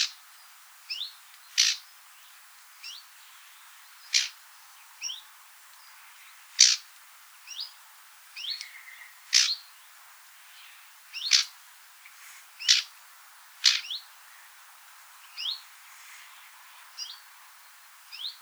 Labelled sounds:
Eurasian Reed Warbler (Acrocephalus scirpaceus)
- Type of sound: alarm call